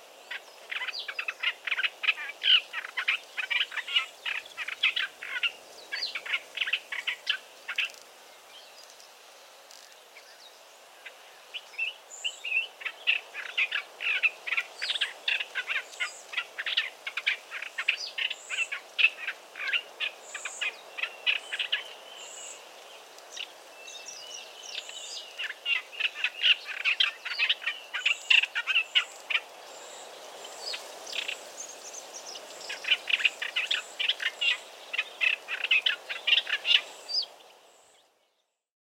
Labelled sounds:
Olive-tree Warbler (Hippolais olivetorum)
- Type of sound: song